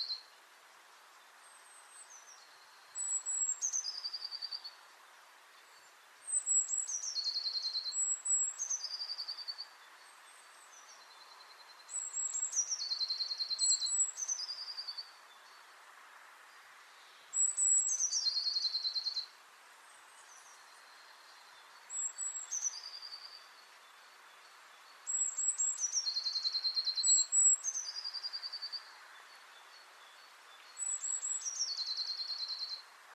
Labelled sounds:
Eurasian Blue Tit (Cyanistes caeruleus)
- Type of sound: song